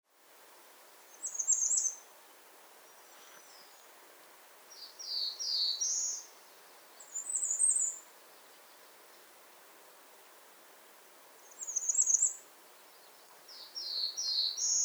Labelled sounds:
Bay-breasted Warbler (Setophaga castanea)
- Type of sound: song
- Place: Tourbières de Saint-Just-de-Bretenières, Montmagny, Québec, Canada
- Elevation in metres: 360
- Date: 2017-05-21 08:47
- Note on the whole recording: Two males singing and foraging in different spruce trees at mid-level. Habitat: mature coniferous forest